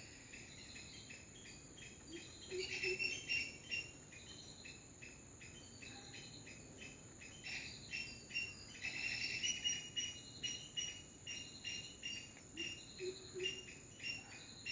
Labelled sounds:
Greater Coucal (Centropus sinensis)